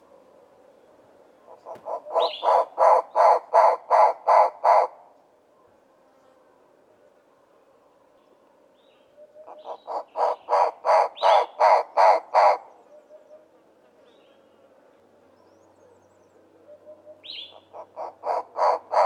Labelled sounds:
Knysna Turaco (Tauraco corythaix)
- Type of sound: call
- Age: adult
- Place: Ndlambe Local Municipality (near Boesmansriviermond), Western District, Eastern Cape, South Africa
- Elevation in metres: 10
- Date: 2022-07-01 08:30
- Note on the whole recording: Bird seen calling from a tall tree in a coastal forest on the edge of the Bushmans River on a cold winter's morning